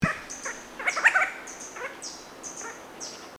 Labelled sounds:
Resplendent Quetzal (Pharomachrus mocinno)
- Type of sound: call
- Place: Sendero Los Quetzales, Chiriqui Province, Panama
- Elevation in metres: 2200
- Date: 2009-03-21 15:40
- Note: calls as a male flew from a fruiting tree